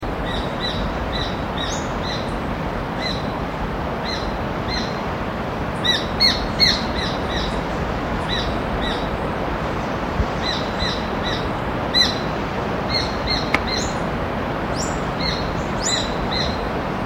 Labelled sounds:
Black-billed Treehunter (Thripadectes melanorhynchus)
- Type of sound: alarm call, call
- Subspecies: melanorhynchus
- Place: Bombuscaro, Podocarpus, Ecuador
- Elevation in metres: 1000
- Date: 1999-10-12 10:00